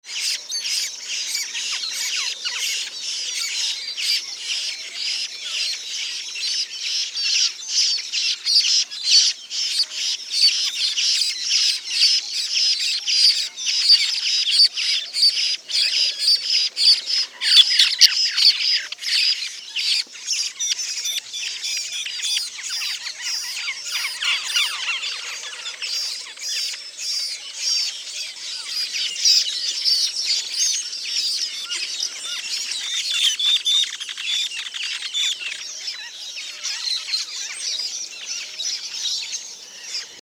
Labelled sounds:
Metallic Starling (Aplonis metallica)
- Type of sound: call
- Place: Kingfisher Park Julatten, Atherton Tableland Qld, Australia
- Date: 2011-12-24 07:33